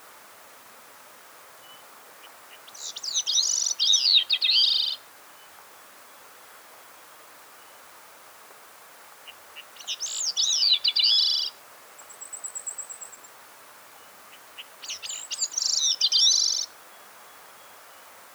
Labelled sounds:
Bicknell's Thrush (Catharus bicknelli)
- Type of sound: song